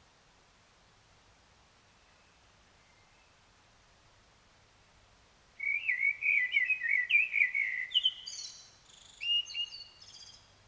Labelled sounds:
Common Blackbird (Turdus merula)
- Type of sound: song